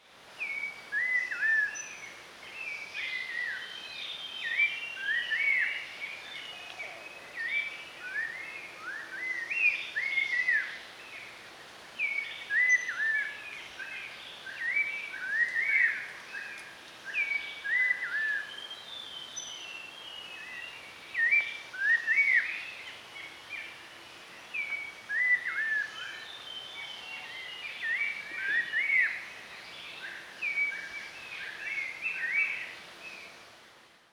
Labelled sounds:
Abbott's Babbler (Malacocincla abbotti)
- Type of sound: song
- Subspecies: altera
- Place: Dong Natad National Protected Forest, Savannakhet Province, Laos
- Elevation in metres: 180
- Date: 2023-12-21 06:45
- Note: Same birds singing as in XC857503